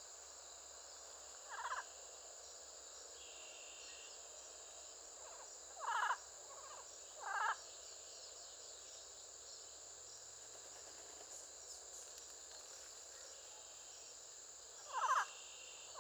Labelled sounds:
Yellow-headed Amazon (Amazona oratrix)
- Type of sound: call